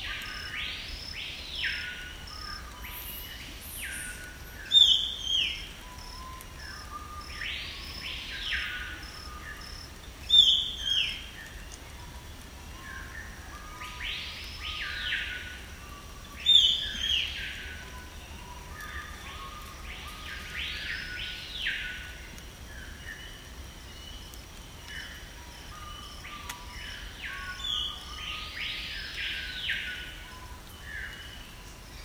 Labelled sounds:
Ringed Antpipit (Corythopis torquatus)
- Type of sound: song